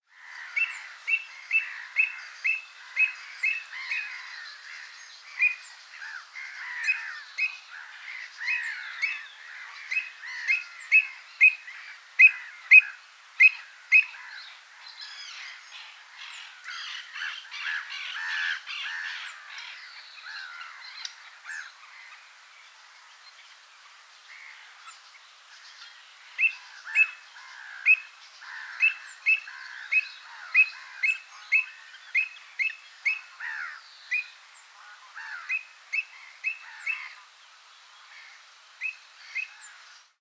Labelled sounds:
Pied Avocet (Recurvirostra avosetta)
- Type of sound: call
- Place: Vorpommern-Greifswald (near Bugewitz), Mecklenburg-Vorpommern, Germany
- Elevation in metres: 0
- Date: 2022-06-09 20:00